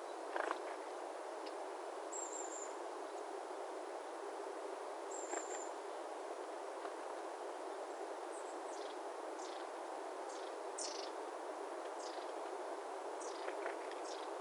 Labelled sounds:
Long-tailed Tit (Aegithalos caudatus)